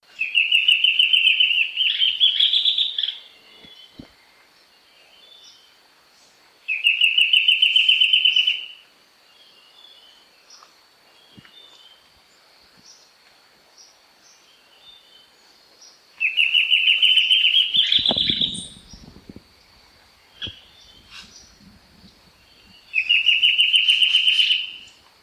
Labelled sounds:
Dusky Antbird (Cercomacroides tyrannina)
- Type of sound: call, song
- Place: Panacam Lodge, Parque Nacional Cerro Azul Meambar, Cortés, Honduras
- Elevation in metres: 750
- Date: 2014-11-08 06:30